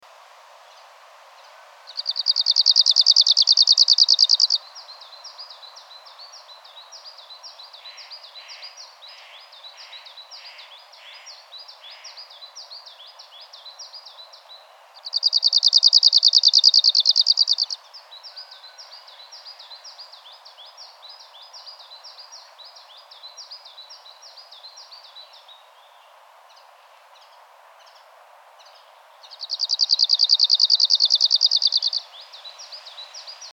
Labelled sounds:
Arctic Warbler (Phylloscopus borealis)
- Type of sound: song
- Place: Shapsha, Khanty-Mansiyskiy Autonomous Okrug, Russia, Russian Federation
- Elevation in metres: 100
- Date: 2009-06-15 06:22